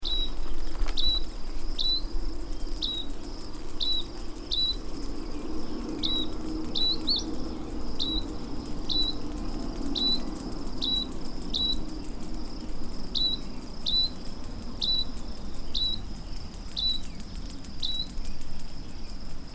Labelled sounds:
American Dusky Flycatcher (Empidonax oberholseri)
- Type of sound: call
- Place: Morefield CG, Mesa Verde Nat Park, Montezuma County, Colorado, United States
- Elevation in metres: 2300
- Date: 2014-06-02 19:20
- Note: Evening du-hic calls from bird within dense gambel oak stand. Clicking sounds are from cicadas